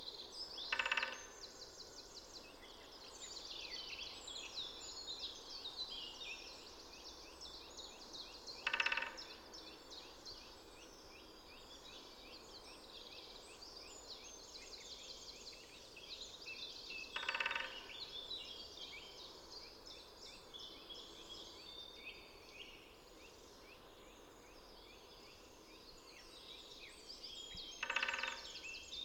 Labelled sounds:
Great Spotted Woodpecker (Dendrocopos major)
- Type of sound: drumming
- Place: Bernissart, Hainaut, Wallonia, Belgium
- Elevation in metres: 50
- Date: 2020-04-05 07:00
- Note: ZOOM H5 + EM172, +6dB, HP Filter 400Hz -6dB